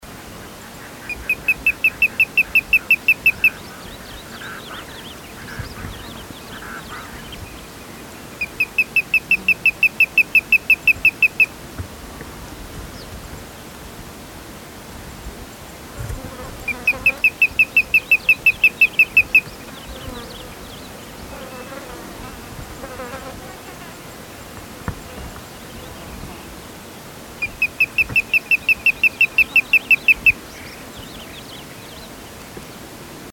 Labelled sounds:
Olive-crowned Crescentchest (Melanopareia maximiliani)
- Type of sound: song
- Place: Santiago del Estero: 3 km SSW Destacamento El Guayacán, PN Copo, Argentina
- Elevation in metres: 178
- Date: 2021-11-13 19:17